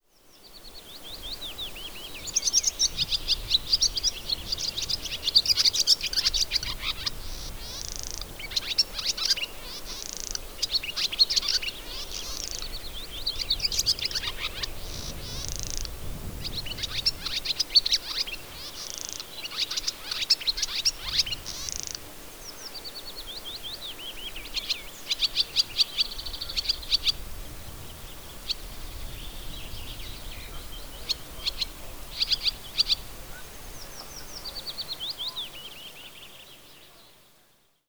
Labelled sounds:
Barn Swallow (Hirundo rustica)
- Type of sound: song
- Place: Rönnskär bird observatory, Kirkkonummi, Uusimaa, Finland
- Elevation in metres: 10
- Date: 2018-05-26 09:35